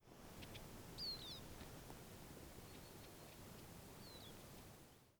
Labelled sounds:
Eurasian Siskin (Spinus spinus)
- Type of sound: flight call
- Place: Gmina Wyry (near Wyry), Powiat mikołowski, Śląskie, Poland
- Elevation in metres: 260
- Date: 2020-09-27 10:21
- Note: Mixed forest, MKE 600, ZOOM H5